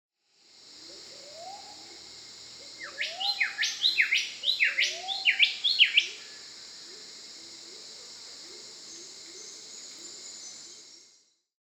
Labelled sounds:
Australian Golden Whistler (Pachycephala pectoralis)
- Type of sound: song
- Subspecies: pectoralis
- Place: Wooroonooran, Tablelands Regional, Queensland, Australia
- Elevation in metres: 700
- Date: 2020-01-18 08:00